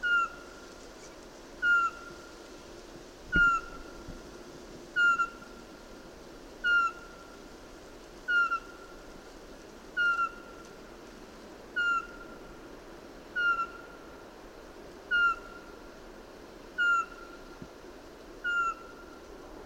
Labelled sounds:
Eurasian Pygmy Owl (Glaucidium passerinum)
- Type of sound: song